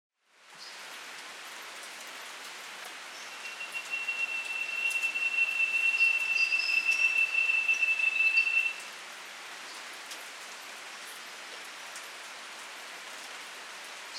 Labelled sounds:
Spotted Jewel-babbler (Ptilorrhoa leucosticta)
- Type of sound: song
- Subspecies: centralis
- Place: Bilbilokabip, Ok Tedi headwaters, Western Province, Papua New Guinea
- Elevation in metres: 1850
- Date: 2013-02-13 10:30